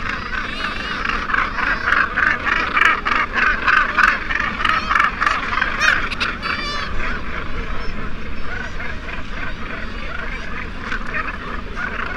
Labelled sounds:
Northern Gannet (Morus bassanus)